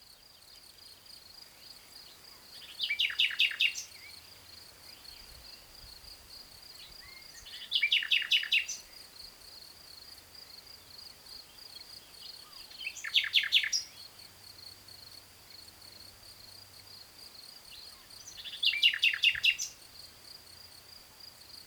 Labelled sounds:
Common Nightingale (Luscinia megarhynchos)
- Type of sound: song
- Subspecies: megarhynchos
- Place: Creys-Mépieu, Isere, Rhone-Alpes, France
- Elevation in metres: 240
- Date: 2014-05-24 18:00